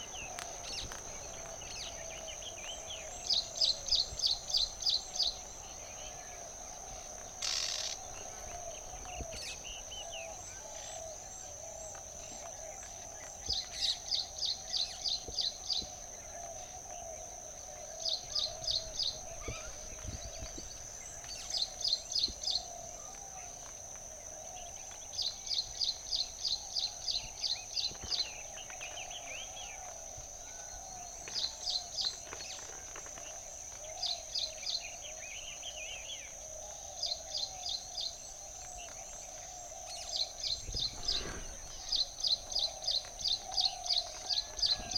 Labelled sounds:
Ashy Prinia (Prinia socialis)
- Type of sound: song